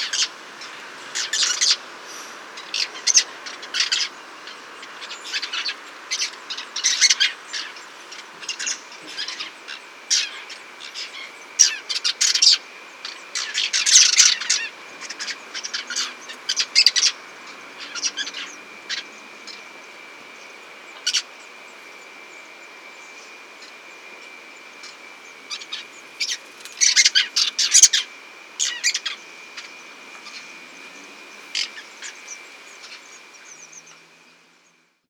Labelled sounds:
Plume-toed Swiftlet (Collocalia affinis)
- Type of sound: call